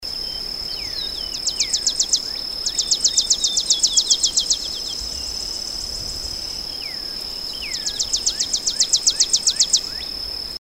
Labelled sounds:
Chipping Sparrow (Spizella passerina)
- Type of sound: song
- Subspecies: passerina
- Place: Ninemile Cross Rd, Roane co, Tennessee, United States
- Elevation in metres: 200
- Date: 2011-06-18